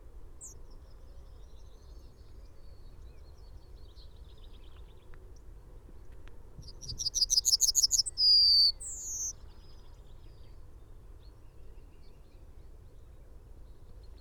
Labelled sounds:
Yellowhammer (Emberiza citrinella)
- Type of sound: song